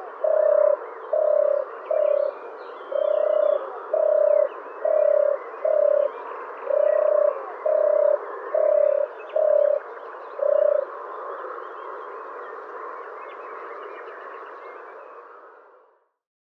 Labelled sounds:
European Turtle Dove (Streptopelia turtur)
- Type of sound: song